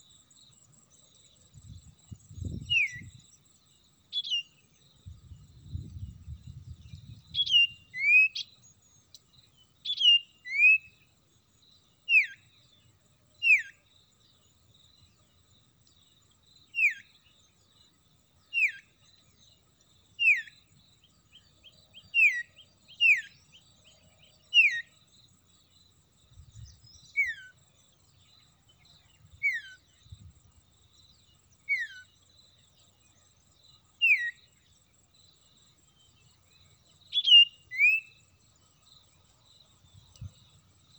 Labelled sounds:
Common Iora (Aegithina tiphia)
- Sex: male
- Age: adult
- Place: My House, Ranvi, Ratnagiri, Maharashtra, India
- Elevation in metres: 130
- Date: 2022-09-11 16:30
- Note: A pair actively roaming within bushes at plateau near house, and building nest too